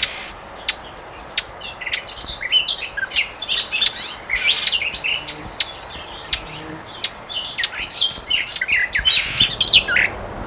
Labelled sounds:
Garden Warbler (Sylvia borin)
- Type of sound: song